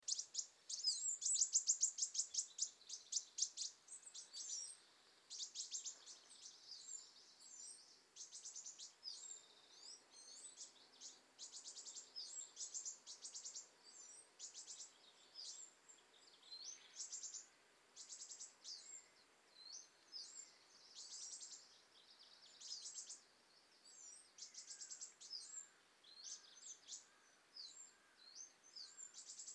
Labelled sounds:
Mrs. Gould's Sunbird (Aethopyga gouldiae)
- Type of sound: song
- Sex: male
- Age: adult
- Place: 大九湖, Shennongjia Dajiuhu Wetland Pk, Hubei, China
- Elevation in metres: 1800
- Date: 2023-05-14 07:27